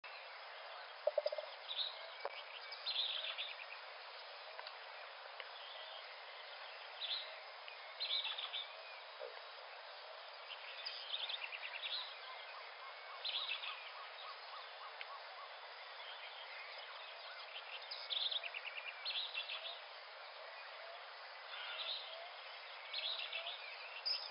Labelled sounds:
Lesser Elaenia (Elaenia chiriquensis)
- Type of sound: song
- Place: Portel, Portel, Pará, Brazil
- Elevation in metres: 10
- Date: 2016-05-29 07:00